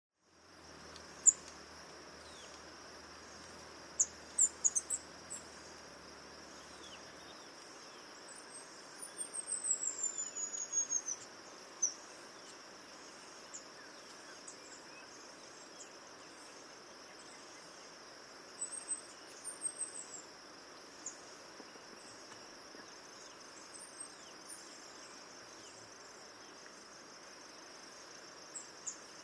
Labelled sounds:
Golden-eyed Flowerpiercer (Diglossa glauca)
- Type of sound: call, song
- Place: Old Florencia road, Caquetá, Colombia
- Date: 2021-11-17 16:00